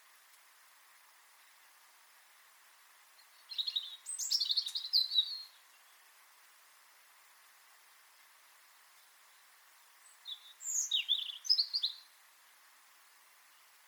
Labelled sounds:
European Robin (Erithacus rubecula)
- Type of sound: song